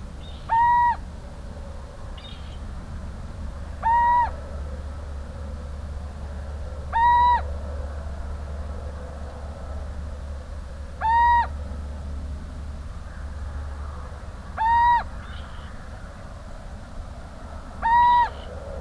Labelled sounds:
Little Owl (Athene noctua)